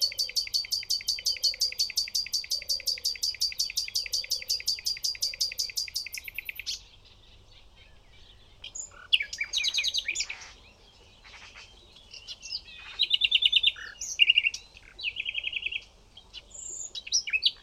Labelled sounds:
Common Nightingale (Luscinia megarhynchos)
- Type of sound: song